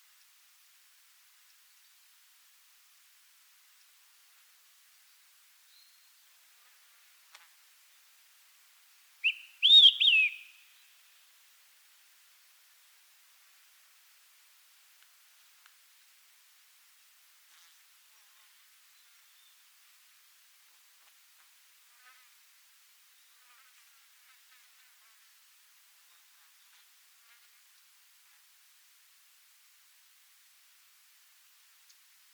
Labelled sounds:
Olive-sided Flycatcher (Contopus cooperi)
- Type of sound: song